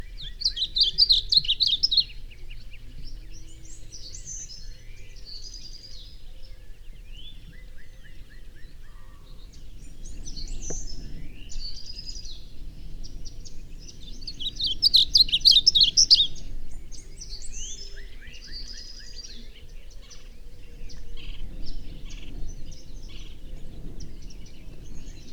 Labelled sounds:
Varied Bunting (Passerina versicolor)
- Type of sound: song
- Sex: male
- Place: General Bravo, Nuevo León, Mexico
- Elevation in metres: 260
- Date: 2017-07-21 08:00
- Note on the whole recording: Wildtronics mono amplified Tascam DR05 Did somebody heard a Northern Flicker in the background?